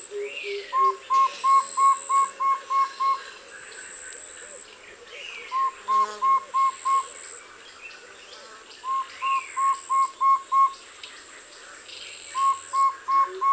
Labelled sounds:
White-spotted Flufftail (Sarothrura pulchra)
- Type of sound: song